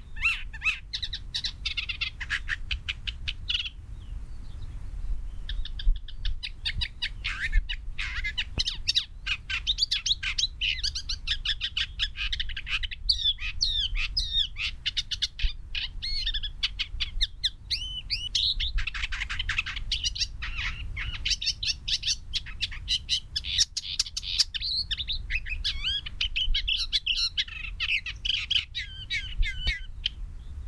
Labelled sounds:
Thick-billed Warbler (Arundinax aedon)
- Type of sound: song